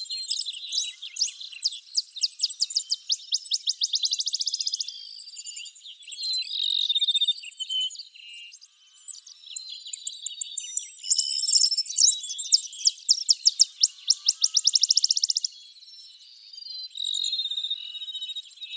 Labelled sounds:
Botteri's Sparrow (Peucaea botterii)
- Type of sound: dawn song